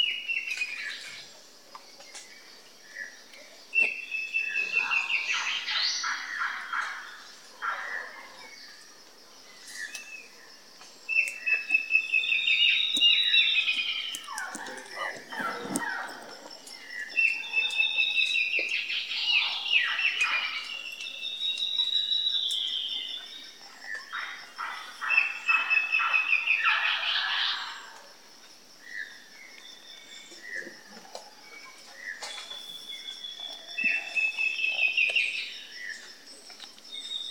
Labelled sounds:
Manicore Warbling Antbird (Hypocnemis rondoni)
- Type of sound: song